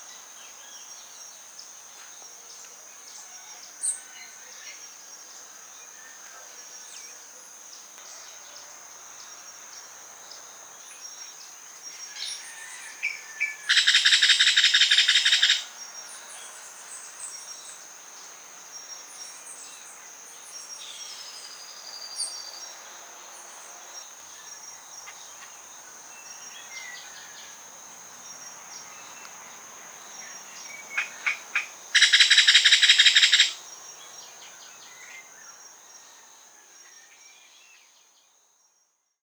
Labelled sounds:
Ringed Kingfisher (Megaceryle torquata)
- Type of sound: call